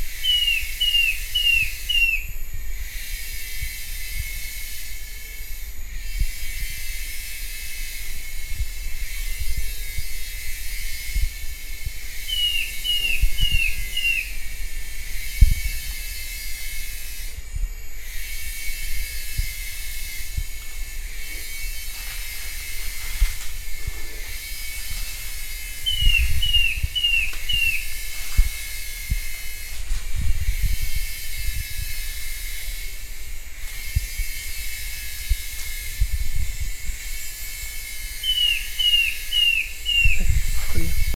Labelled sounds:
Blue-lored Antbird (Percnostola immaculata)